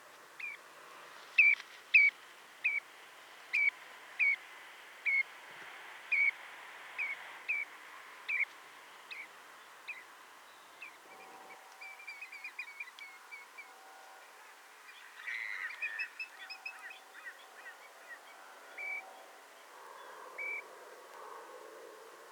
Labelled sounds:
Eurasian Dotterel (Charadrius morinellus)
- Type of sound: alarm call, call, flight call, song
- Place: Hyères, Var, Provence-Alpes-Côte d'Azur, France
- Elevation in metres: 0
- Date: 2017-08-27 20:00